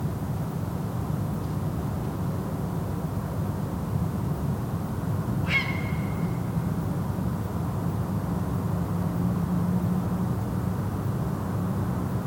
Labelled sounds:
Grey Heron (Ardea cinerea)
- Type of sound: nocturnal flight call
- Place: Kalmthout, Antwerpen, Vlaanderen, Belgium
- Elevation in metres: 20
- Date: 2020-09-21 02:00